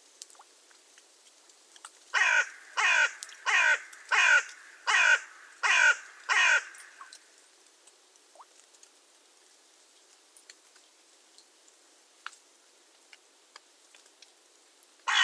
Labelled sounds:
Hooded Crow (Corvus cornix)
- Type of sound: call